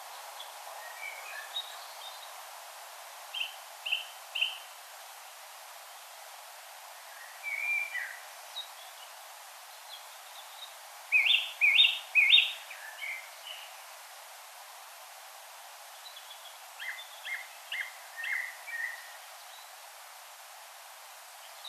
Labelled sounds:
Song Thrush (Turdus philomelos)
- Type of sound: song